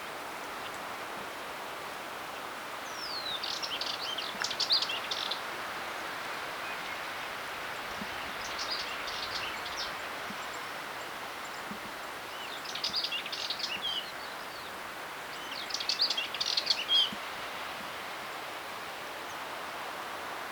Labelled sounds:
Sardinian Warbler (Curruca melanocephala)
- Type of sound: song
- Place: Monte Gordo, Vila Real de Santo António, Faro, Portugal
- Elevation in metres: 0
- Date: 2019-02-28 15:30